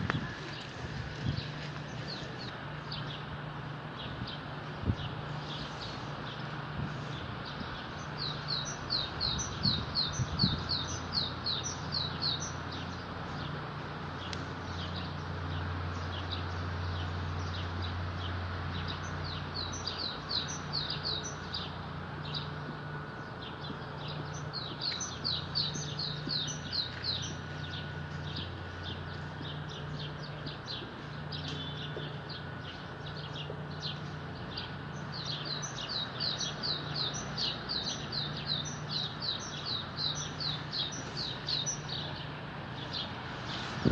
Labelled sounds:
Great Tit (Parus major)
- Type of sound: song